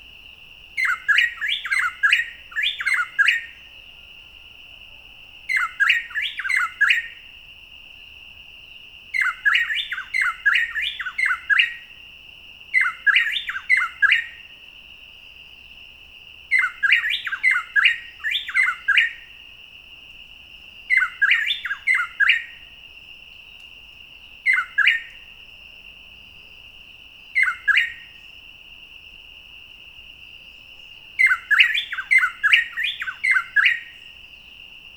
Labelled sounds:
Rosy Thrush-tanager (Rhodinocichla rosea)
- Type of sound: song